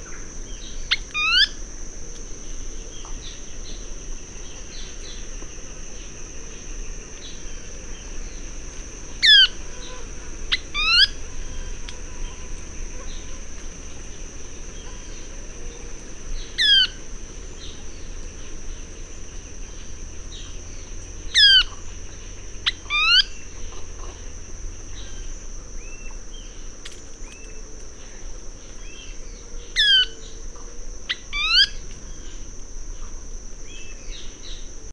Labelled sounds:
White-lored Spinetail (Synallaxis albilora)
- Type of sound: song